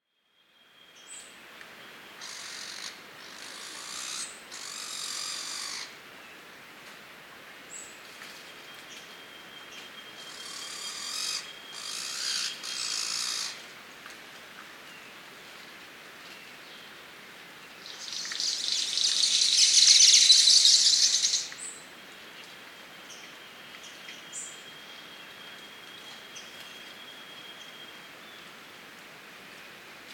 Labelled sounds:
King of Saxony Bird-of-paradise (Pteridophora alberti)
- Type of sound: call, song
- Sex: male
- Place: near Kumul Lodge, Enga province, Papua New Guinea
- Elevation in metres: 2400
- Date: 2012-07-24 09:00
- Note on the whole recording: Shorter, softer calls to begin, followed by typical advertising calls of male